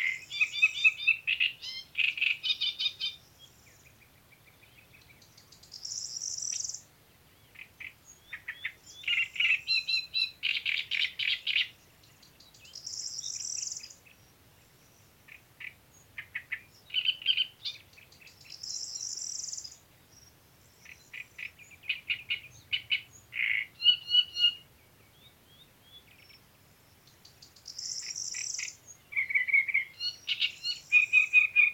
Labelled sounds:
Great Reed Warbler (Acrocephalus arundinaceus)
- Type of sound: song